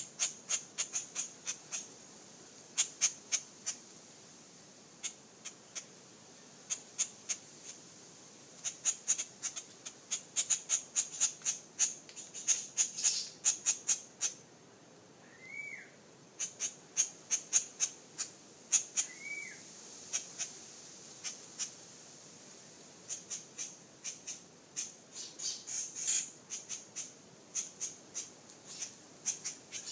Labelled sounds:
Fiji Shrikebill (Clytorhynchus vitiensis)